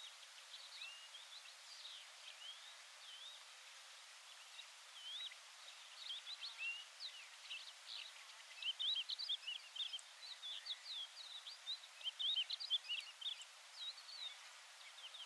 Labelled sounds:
Common Quail (Coturnix coturnix)
- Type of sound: song